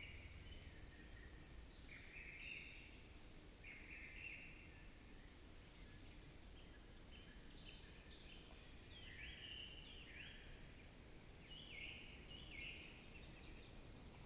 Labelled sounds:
Common Blackbird (Turdus merula)
- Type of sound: evening alarm